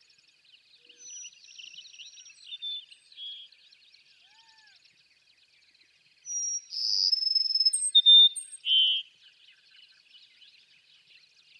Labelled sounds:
Cassin's Sparrow (Peucaea cassinii)
- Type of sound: dawn song